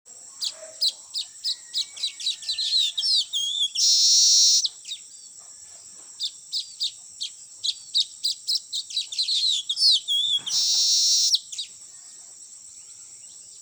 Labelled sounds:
Baya Weaver (Ploceus philippinus)
- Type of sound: song
- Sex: male
- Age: adult
- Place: Asurle, Kolhapur, Maharashtra, India
- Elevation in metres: 550
- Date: 2022-07-03 07:30
- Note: Many birds seen around the sugarcane field and recorded single individual calling separately